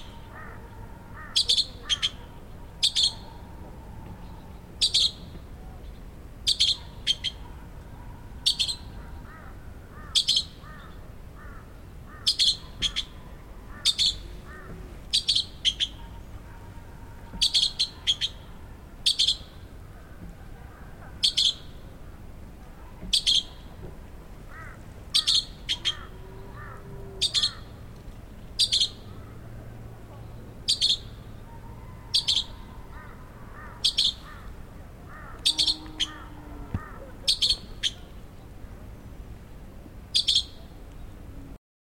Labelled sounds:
Yellow-billed Blue Magpie (Urocissa flavirostris)
- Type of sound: call